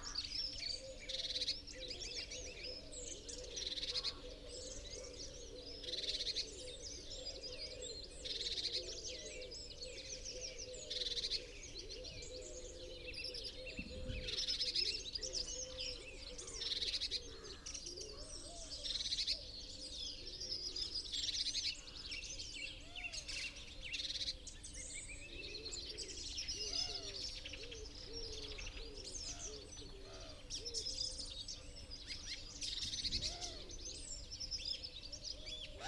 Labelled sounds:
Eurasian Blue Tit (Cyanistes caeruleus)
- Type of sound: call